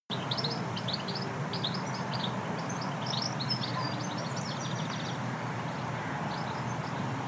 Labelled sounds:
European Goldfinch (Carduelis carduelis)
- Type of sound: flight call
- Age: adult
- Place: Home, Highland Council, Scotland, United Kingdom
- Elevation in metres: 70
- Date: 2020-04-22 15:00